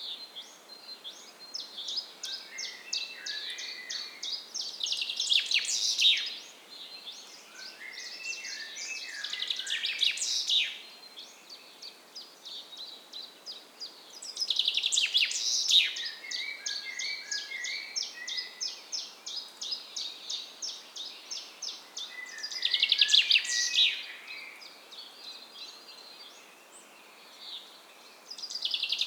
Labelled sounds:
Common Chaffinch (Fringilla coelebs)
- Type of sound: song